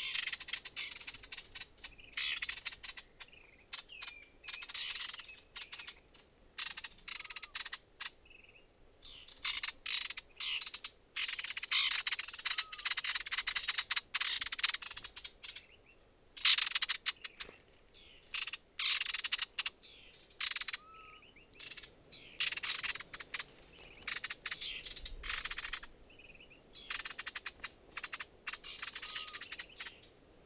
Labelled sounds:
Moustached Wren (Pheugopedius genibarbis)